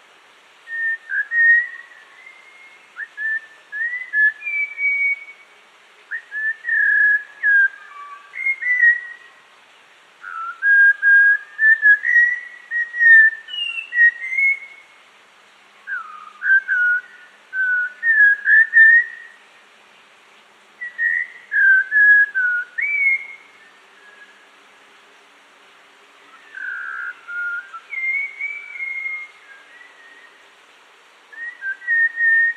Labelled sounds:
Malabar Whistling Thrush (Myophonus horsfieldii)
- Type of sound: song